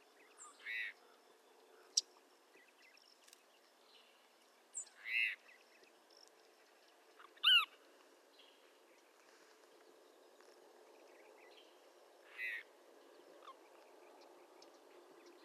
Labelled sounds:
Cassin's Kingbird (Tyrannus vociferans)